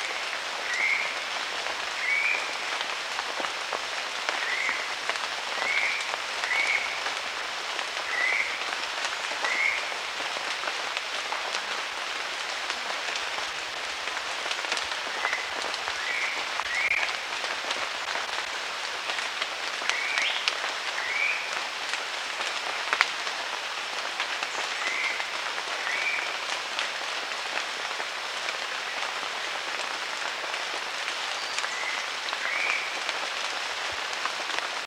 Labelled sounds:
Cryptic Treehunter (Cichlocolaptes mazarbarnetti)
- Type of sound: call